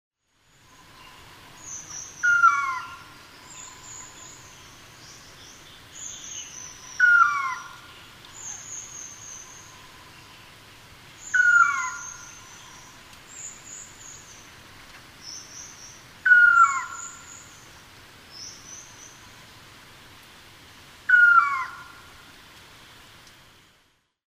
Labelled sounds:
Red-breasted Coua (Coua serriana)
- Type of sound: call
- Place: Andasibe-Mantadia National Park, Toamasina, Madagascar
- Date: 2012-10-26 11:00